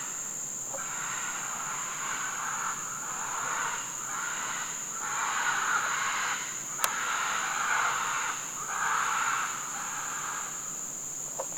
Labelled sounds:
Scarlet Macaw (Ara macao)
- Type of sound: call